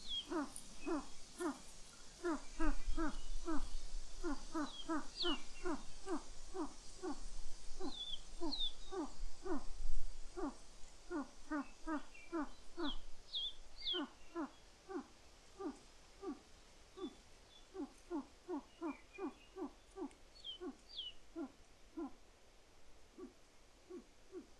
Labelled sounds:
Sharp-tailed Grouse (Tympanuchus phasianellus)
- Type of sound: call